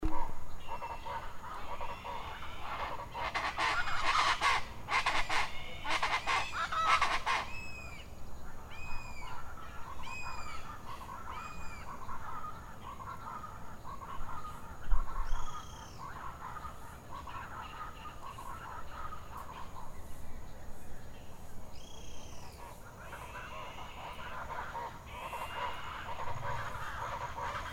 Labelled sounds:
Rufous-vented Chachalaca (Ortalis ruficauda)
- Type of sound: song
- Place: El Remanso, vereda Iquía (Tauramena, Casanare), Colombia
- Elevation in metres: 255
- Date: 2015-05-09